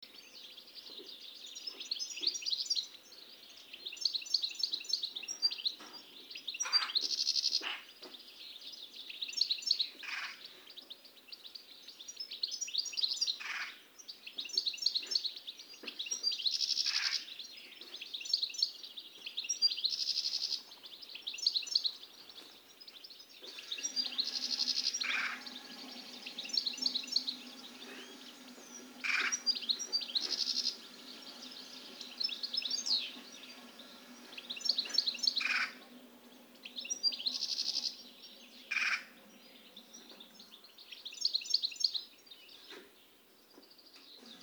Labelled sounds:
European Goldfinch (Carduelis carduelis)
- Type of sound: song
- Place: Saint-Jean-du-Bruel, Aveyron, Midi-Pyrénées, France
- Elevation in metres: 750
- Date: 1993-07-25 09:30